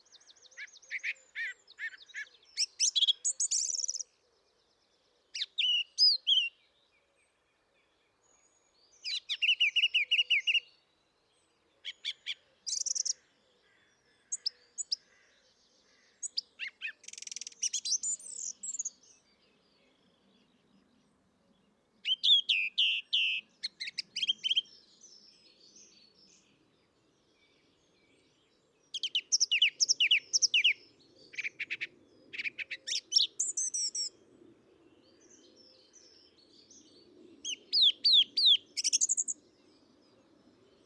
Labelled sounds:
Song Thrush (Turdus philomelos)